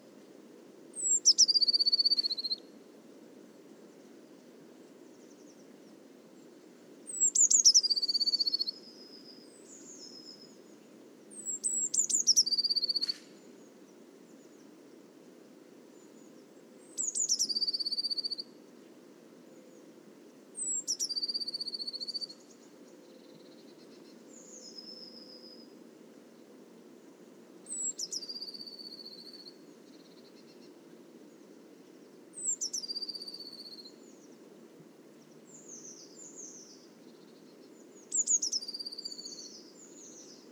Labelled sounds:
Eurasian Blue Tit (Cyanistes caeruleus)
- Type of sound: song
- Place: Baggböle, Umeå, Västerbottens län, Sweden
- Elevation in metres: 10
- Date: 2018-03-15 07:30